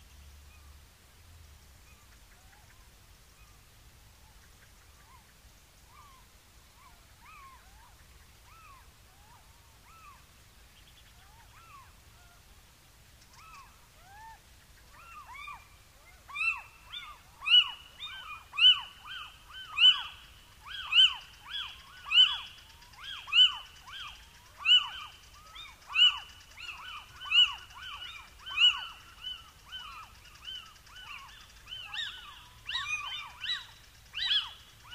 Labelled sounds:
Little Owl (Athene noctua)